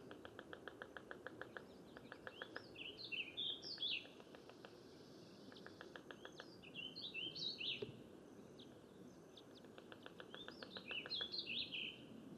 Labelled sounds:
Hairy Woodpecker (Leuconotopicus villosus)
- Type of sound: drumming